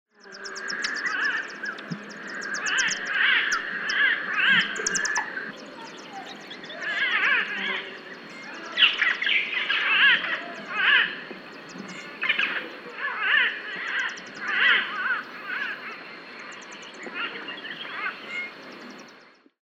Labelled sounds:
Splendid Starling (Lamprotornis splendidus)
- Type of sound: call
- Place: North of Kawambwa, Luapula province, Zambia
- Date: 2016-09-17 11:00